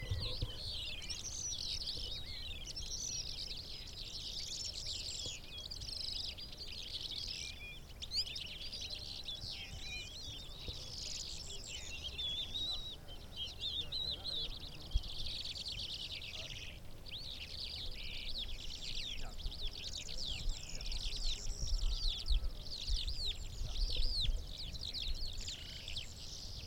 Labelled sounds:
Calandra Lark (Melanocorypha calandra)
- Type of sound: song
- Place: Tierra de Trujillo (near La Cumbre), Cáceres, Extremadura, Spain
- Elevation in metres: 400
- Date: 2016-04-07 10:00
- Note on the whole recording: Several birds in song flight together